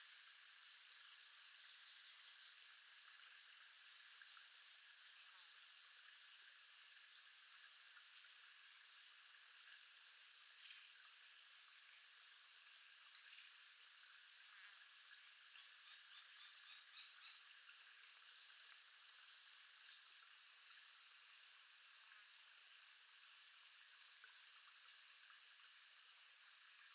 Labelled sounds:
American Yellow Warbler (Setophaga aestiva)
- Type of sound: song